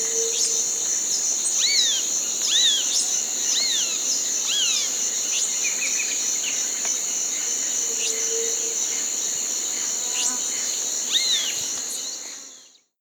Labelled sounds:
Orange-crowned Oriole (Icterus auricapillus)
- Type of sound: call
- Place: Rio Claro, Doradal, Antioquia, Colombia
- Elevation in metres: 400
- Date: 2018-07-14 09:30